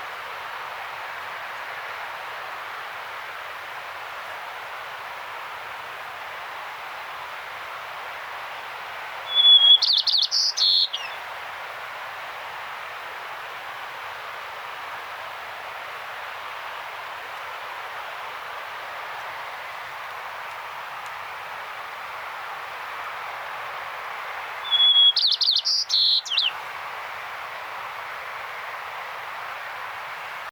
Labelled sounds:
White-crowned Sparrow (Zonotrichia leucophrys)
- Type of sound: song